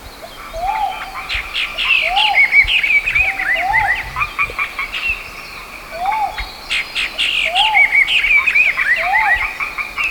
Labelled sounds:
Sultan's Cuckoo-Dove (Macropygia doreya)
- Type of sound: call